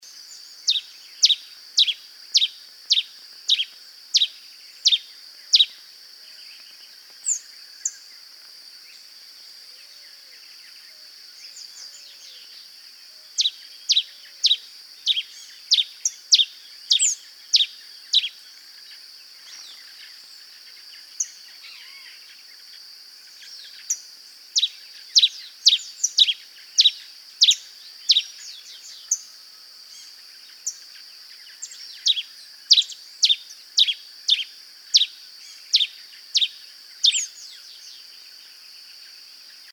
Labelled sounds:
Grey Pileated Finch (Coryphospingus pileatus)
- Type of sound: song
- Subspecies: pileatus
- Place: Reserva Ecológica de Guapiaçu, RJ, Brazil
- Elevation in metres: 50
- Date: 2005-04-30 06:45